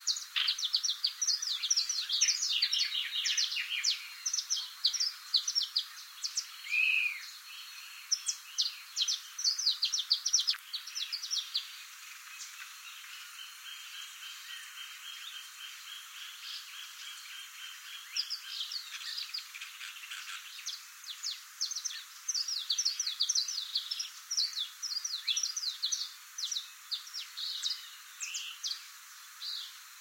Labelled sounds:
Saffron Finch (Sicalis flaveola)
- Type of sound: call
- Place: Reserva Natural La Montaña del Ocaso, Quimbaya, Quindío, Colombia
- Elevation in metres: 1000
- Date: 2010-04-24 11:30
- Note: Ref: OCA118